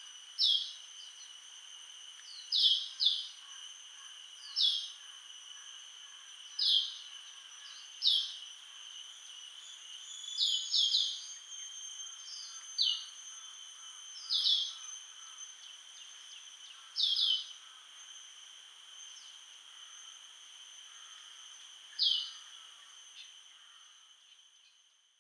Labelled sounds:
Asian Glossy Starling (Aplonis panayensis)
- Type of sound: call